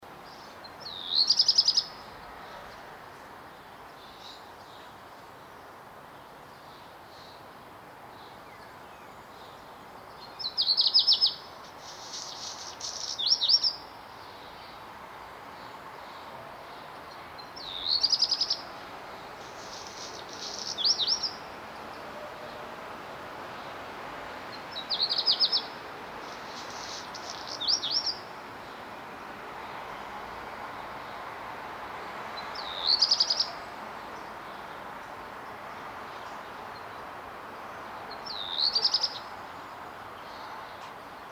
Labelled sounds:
Black Redstart (Phoenicurus ochruros)
- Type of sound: song
- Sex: male
- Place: Esparreguera, Baix Llobregat, Catalunya, Spain
- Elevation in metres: 240
- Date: 2021-06-18 06:00
- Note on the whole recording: Perched on a TV aerial, urban area. In the background songs of cage birds